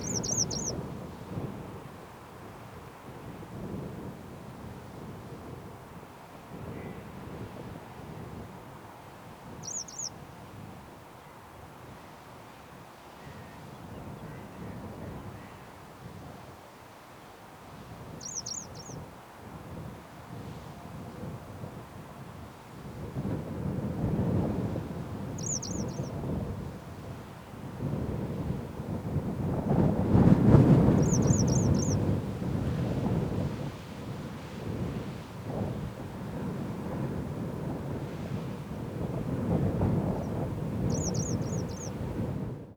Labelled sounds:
Western Yellow Wagtail (Motacilla flava)